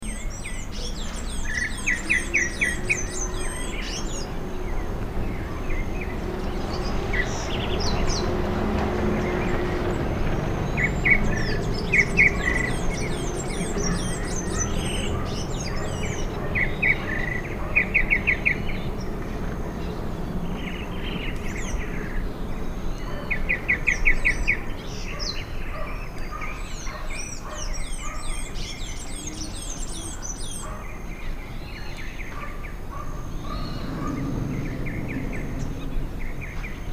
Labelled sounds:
Tropical Mockingbird (Mimus gilvus)
- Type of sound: song
- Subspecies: melanopterus
- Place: Boa Vista, Boa Vista, Roraima, Brazil
- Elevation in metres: 80
- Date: 2013-10-01 15:39